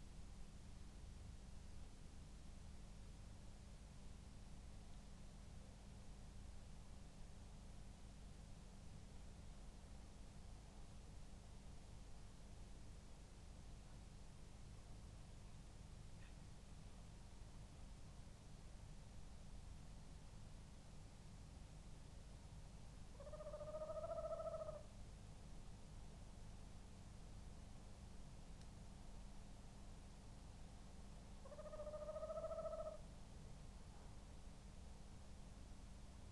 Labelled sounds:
Tawny Owl (Strix aluco)
- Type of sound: call